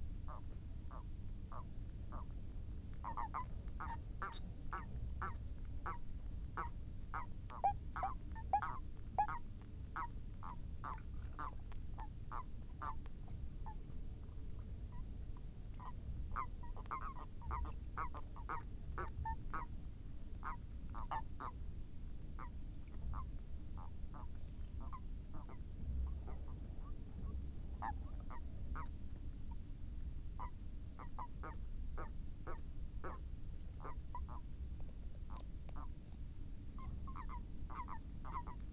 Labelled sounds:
Common Toad (Bufo bufo)
- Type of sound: advertisement call